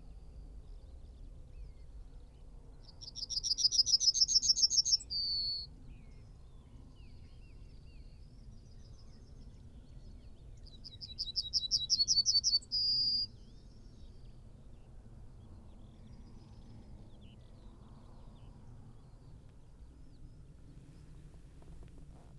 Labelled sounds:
Yellowhammer (Emberiza citrinella)
- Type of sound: song